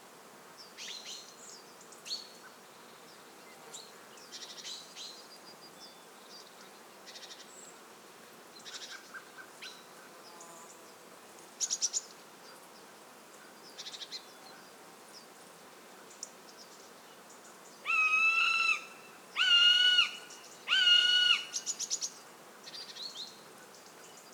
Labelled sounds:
Common Buzzard (Buteo buteo)
- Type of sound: begging call